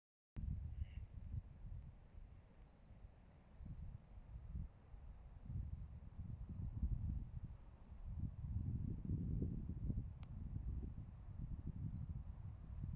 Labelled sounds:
Common Chiffchaff (Phylloscopus collybita)
- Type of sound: call
- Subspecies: tristis
- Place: Lake Ptuj near Birding platform, Slovenia
- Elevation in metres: 220
- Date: 2023-02-12 14:24
- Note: heard and seen; unmodified smartphone recording